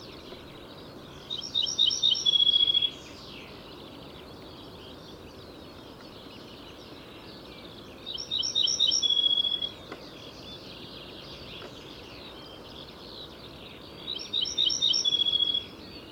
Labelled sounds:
Ortolan Bunting (Emberiza hortulana)
- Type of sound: song